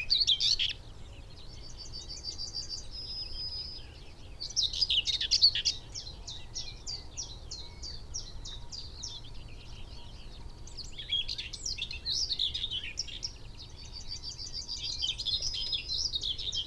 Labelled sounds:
Common Chiffchaff (Phylloscopus collybita)